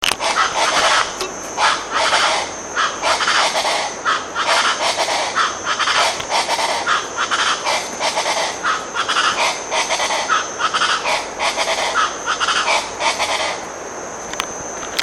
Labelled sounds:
Colombian Chachalaca (Ortalis columbiana)
- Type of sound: song
- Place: San Jerónimo, Antioquia, Colombia
- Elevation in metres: 600
- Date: 2017-05-13 09:30